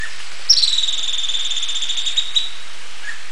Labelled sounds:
Lesser Woodcreeper (Xiphorhynchus fuscus)
- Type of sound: song
- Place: Sitio Tomio, Salete, Santa Catarina State, Brazil
- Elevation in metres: 460
- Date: 2010-12-31 08:38